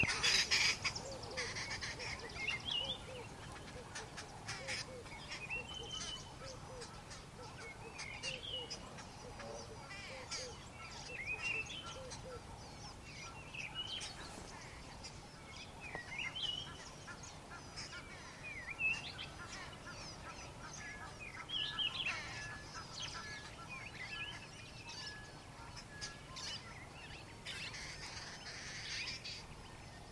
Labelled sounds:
Arrow-marked Babbler (Turdoides jardineii)
- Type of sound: song
- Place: Rift Valley Resort, Lake Naivasha, Kenya
- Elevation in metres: 2100
- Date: 2014-12-09 07:30
- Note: Both Black-lored Babbler and Arrow-marked Babblers common in the area